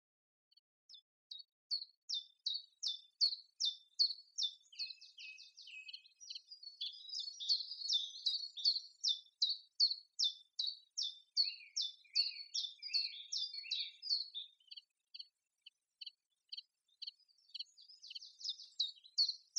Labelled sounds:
Common Chiffchaff (Phylloscopus collybita)
- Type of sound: song
- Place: Dodemanskisten, Netherlands
- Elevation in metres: 0
- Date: 1987-07-03
- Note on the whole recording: Dodemanskisten, 3 juli. from:"Zangers op Terschelling in 1987",2004, Rombout de Wijs